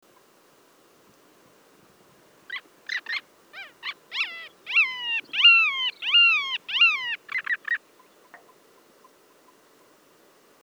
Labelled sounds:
Long-tailed Jaeger (Stercorarius longicaudus)
- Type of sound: flight call
- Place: Båtsfjord, Finnmark, Norway
- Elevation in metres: 260
- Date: 2004-06-21